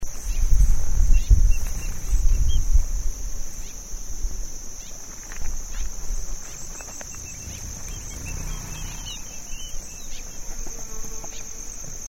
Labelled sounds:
Chestnut Munia (Lonchura atricapilla)
- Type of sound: call
- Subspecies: jagori
- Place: Gunung Ambang, Sulawesi, Indonesia
- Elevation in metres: 1100
- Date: 2011-08-17 11:10